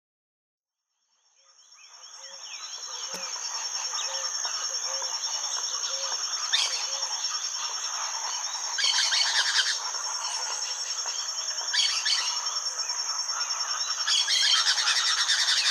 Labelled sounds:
Orange-chinned Parakeet (Brotogeris jugularis)
- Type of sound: call
- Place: Reserva Natural la Lucia, Vereda la Montaña, el Totumo, Ibagué, Tolima, Colombia
- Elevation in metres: 1300
- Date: 2017-07-13 07:33